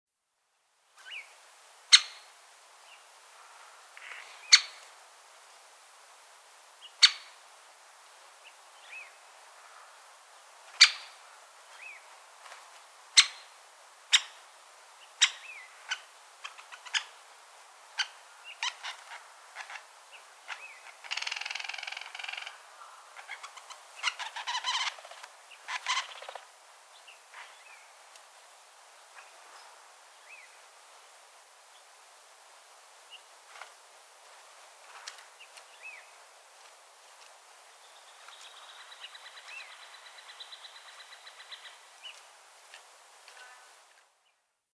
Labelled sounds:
Great Spotted Woodpecker (Dendrocopos major)
- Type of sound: call, drumming
- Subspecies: canariensis
- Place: Teide NP, Tenerife, Spain
- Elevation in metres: 2100
- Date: 2019-11-04 15:00
- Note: 3 ex, bij water